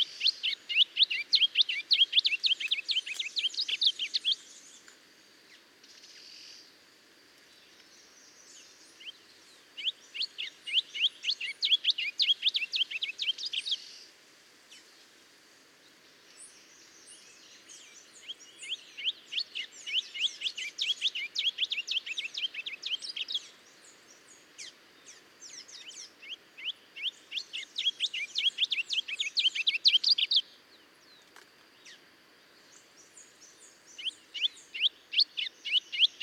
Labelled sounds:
Chiriqui Yellowthroat (Geothlypis chiriquensis)
- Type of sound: song